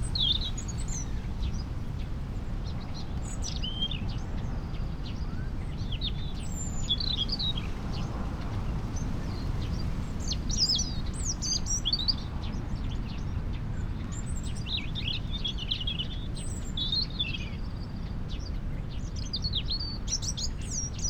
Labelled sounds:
European Robin (Erithacus rubecula)
- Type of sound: song